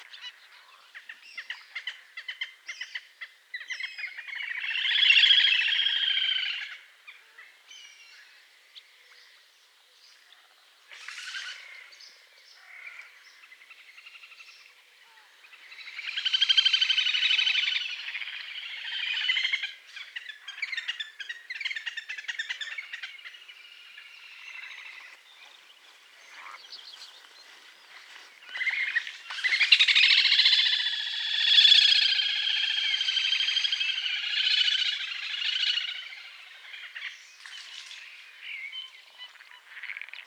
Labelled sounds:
Little Grebe (Tachybaptus ruficollis)
- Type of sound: alarm call, call
- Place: Rogliano, Haute-Corse, Corse, France
- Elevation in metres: 0
- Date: 2019-04-12 07:00